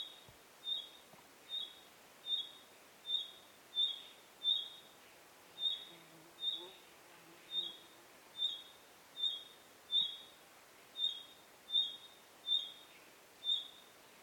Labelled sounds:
Red-breasted Flycatcher (Ficedula parva)
- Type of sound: song